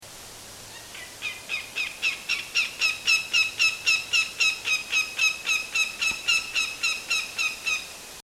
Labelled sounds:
Northern Goshawk (Accipiter gentilis)
- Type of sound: alarm call
- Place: Sudbury, Middlesex County, Massachusetts, United States
- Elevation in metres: 60
- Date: 2014-06-15 13:30
- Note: Alarm calls from presumed male Northern Goshawk, extremely defensive of the area. It came within inches of me. Present in mixed pitch pine and white pine/deciduous forest. Bird followed me for 300 meters!